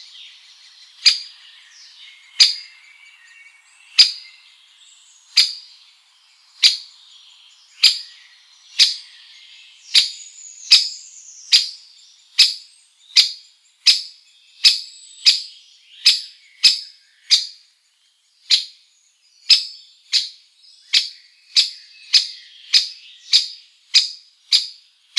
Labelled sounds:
Great Spotted Woodpecker (Dendrocopos major)